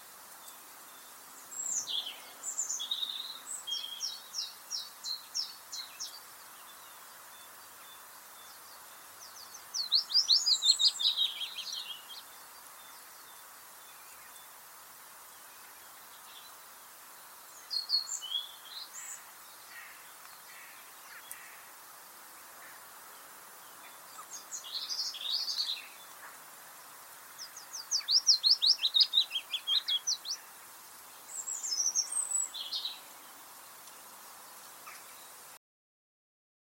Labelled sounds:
Willow Warbler (Phylloscopus trochilus)
- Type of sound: song